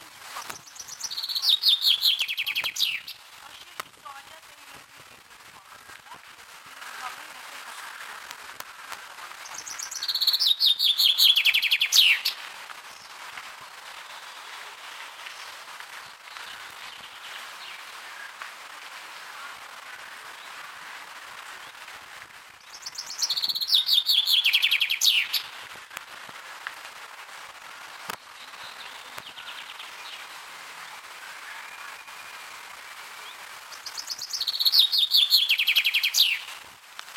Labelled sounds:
Common Chaffinch (Fringilla coelebs)
- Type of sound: song
- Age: juvenile
- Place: Senamiesčio seniūnija (near Vilnius), Vilniaus miesto savivaldybė, Vilnius County, Lithuania
- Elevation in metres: 100
- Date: 2014-06-22 19:46